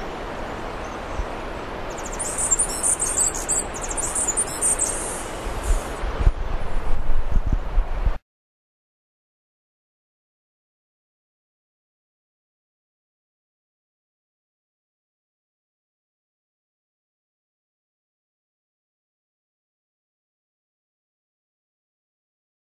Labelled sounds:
Slaty Finch (Haplospiza rustica)
- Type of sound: song